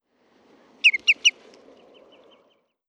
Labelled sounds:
Marsh Sandpiper (Tringa stagnatilis)
- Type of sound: flight call
- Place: Lillskärsudden, Västerbottens län, Sweden
- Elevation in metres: 0
- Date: 2021-05-14 21:30